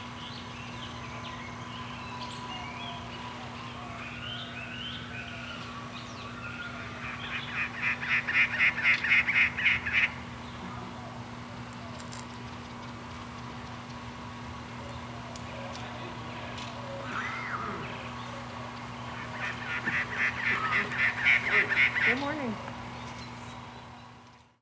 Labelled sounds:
Cactus Wren (Campylorhynchus brunneicapillus)
- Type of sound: call